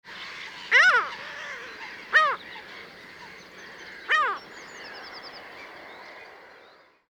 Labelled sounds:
Mediterranean Gull (Ichthyaetus melanocephalus)
- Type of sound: call
- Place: Pannel Sewer, Rye Harbour NR, East Sussex, England, United Kingdom
- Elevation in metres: 0
- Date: 2014-06-07 06:27